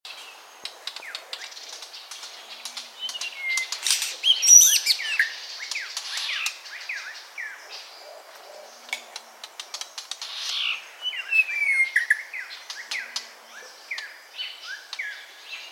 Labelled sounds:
White-vented Shama (Copsychus niger)
- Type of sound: song
- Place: Palawan; St. Paul's Park, Philippines
- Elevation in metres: 5
- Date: 2010-04-22
- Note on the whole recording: Same bird as XC269329